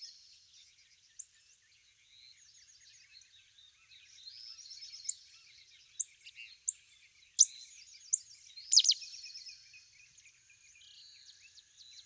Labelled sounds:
Botteri's Sparrow (Peucaea botterii)